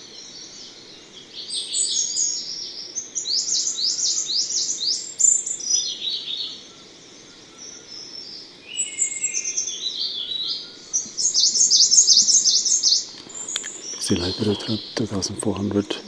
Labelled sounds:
Snowy-browed Flycatcher (Ficedula hyperythra)
- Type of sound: song